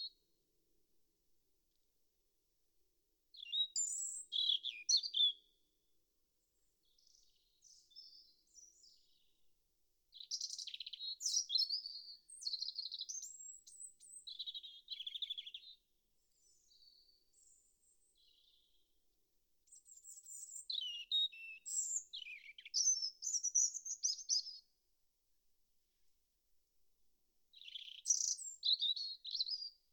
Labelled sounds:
European Robin (Erithacus rubecula)
- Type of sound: song